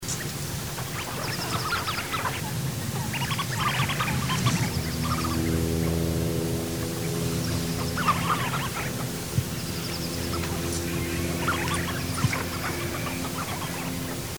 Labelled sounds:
Tufted Duck (Aythya fuligula)
- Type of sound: call
- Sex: male
- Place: Trønninge Mose, Denmark
- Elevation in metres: 7
- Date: 1983-03-26
- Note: Tape ref. A_520-530